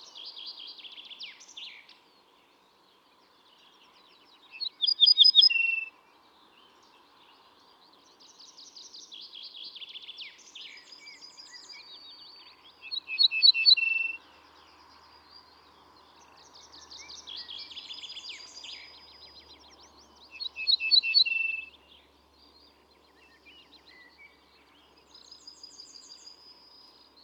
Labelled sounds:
Ortolan Bunting (Emberiza hortulana)
- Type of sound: song